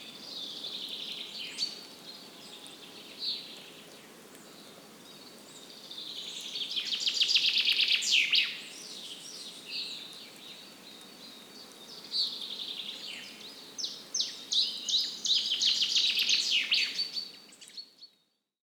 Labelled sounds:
Common Chaffinch (Fringilla coelebs)
- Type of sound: song